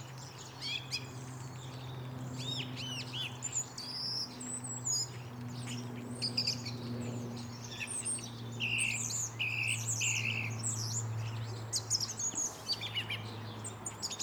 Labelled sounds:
Song Thrush (Turdus philomelos)